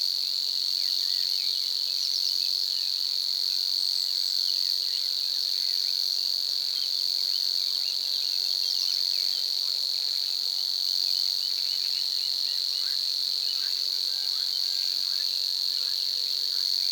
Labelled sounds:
Savi's Warbler (Locustella luscinioides)